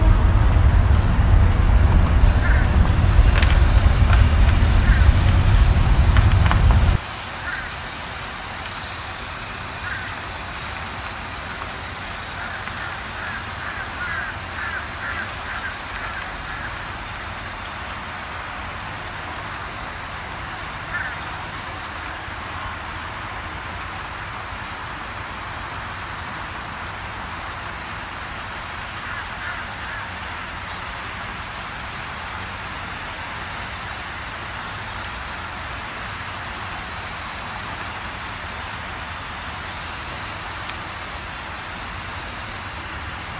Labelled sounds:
Fish Crow (Corvus ossifragus)
- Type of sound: call
- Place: Yard, Croton, New York, United States
- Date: 2016-12-05 09:30